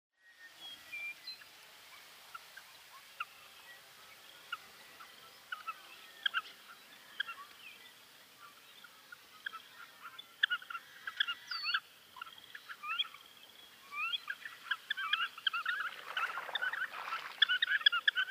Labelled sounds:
Black-necked Grebe (Podiceps nigricollis)
- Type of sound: call
- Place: Bowdoin National Wildlife Refuge, Phillips Co., Montana, United States
- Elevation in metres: 700
- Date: 2015-06-04 07:56